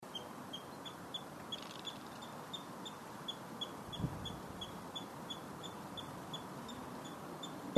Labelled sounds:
Water Rail (Rallus aquaticus)
- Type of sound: call
- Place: marais de Fontenay le vicomte (near Fontenay-le-Vicomte), Essonne, Île-de-France, France
- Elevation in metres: 50
- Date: 2023-01-05 10:00